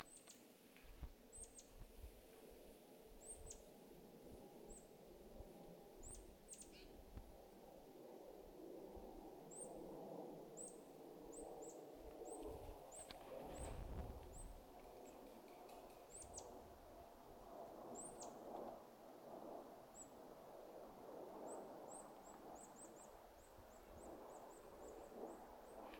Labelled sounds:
Tufted Titmouse (Baeolophus bicolor)
- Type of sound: call
- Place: Massachusetts (near Easton), Bristol County, Massachusetts, United States
- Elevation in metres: 80
- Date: 2017-01-07 10:00